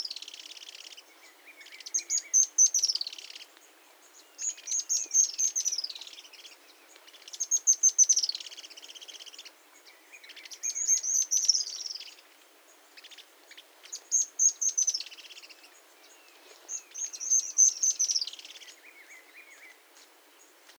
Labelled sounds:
Pallid Spinetail (Cranioleuca pallida)
- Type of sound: song